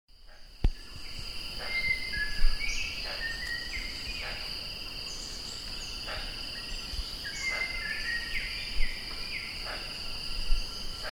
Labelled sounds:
Crossley's Ground Thrush (Geokichla crossleyi)
- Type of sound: song
- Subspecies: crossleyi
- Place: Nguéngué Forest, Cameroon
- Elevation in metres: 1200
- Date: 2018-02-24 10:00
- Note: Calling from the understorey of a riparian corridor in submontane forest